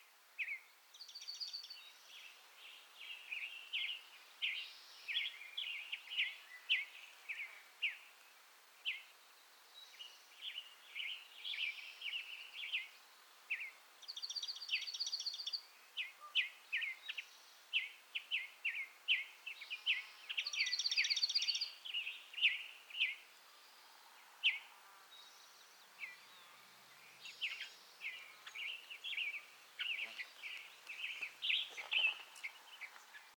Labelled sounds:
Western Bluebird (Sialia mexicana)
- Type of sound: call